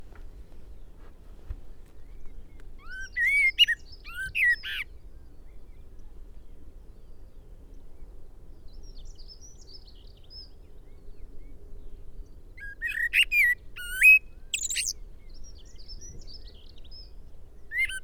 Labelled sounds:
Common Blackbird (Turdus merula)
- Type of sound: song
- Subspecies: merula
- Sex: male
- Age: adult
- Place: Ryedale District, (near Helperthorpe), North Yorkshire, England, United Kingdom
- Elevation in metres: 90
- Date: 2020-04-23 08:01